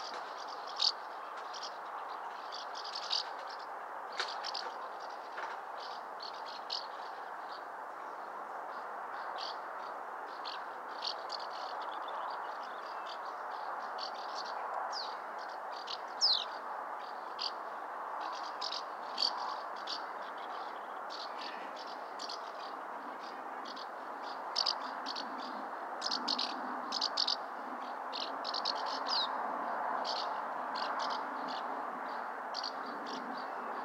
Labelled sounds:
Common House Martin (Delichon urbicum)
- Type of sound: flight call